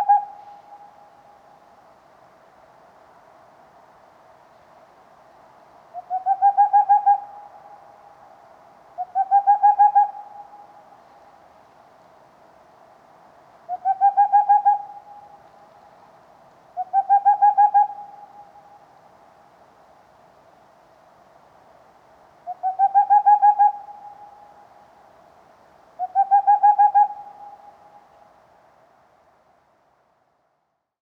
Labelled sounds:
Boreal Owl (Aegolius funereus)
- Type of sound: song